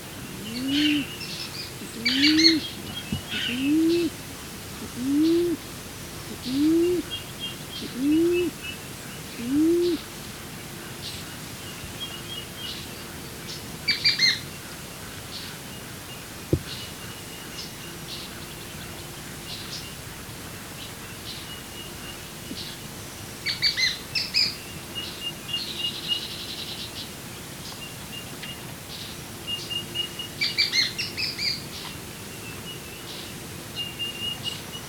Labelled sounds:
Band-tailed Pigeon (Patagioenas fasciata)
- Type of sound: song